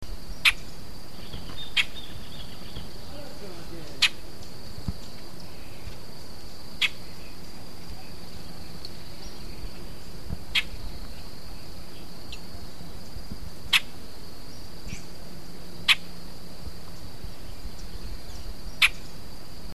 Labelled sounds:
Greyish Baywing (Agelaioides badius)
- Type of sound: call
- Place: Pantanal do Miranda - MS, Brazil
- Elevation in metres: 100
- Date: 2010-05-18 10:55